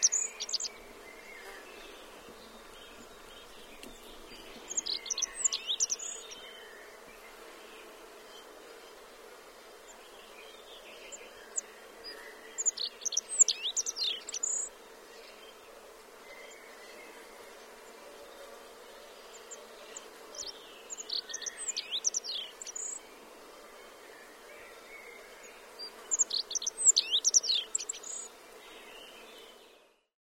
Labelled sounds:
Rock Bunting (Emberiza cia)
- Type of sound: song